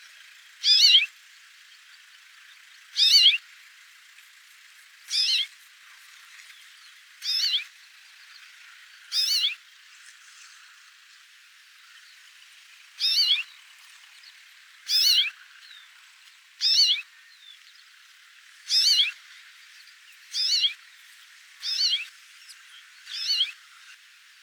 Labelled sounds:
Common Rosefinch (Carpodacus erythrinus)
- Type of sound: call